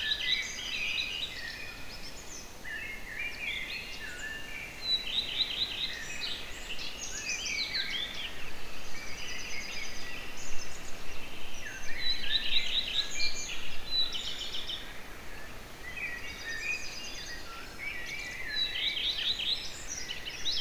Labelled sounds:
Common Redstart (Phoenicurus phoenicurus)
- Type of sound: song